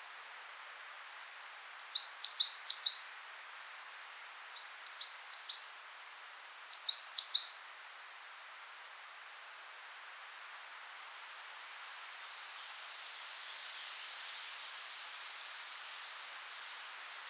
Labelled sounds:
Coal Tit (Periparus ater)